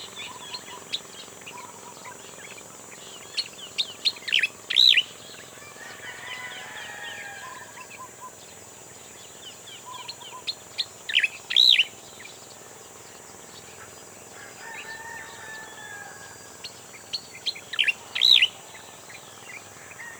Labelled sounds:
Striated Grassbird (Megalurus palustris)
- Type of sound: song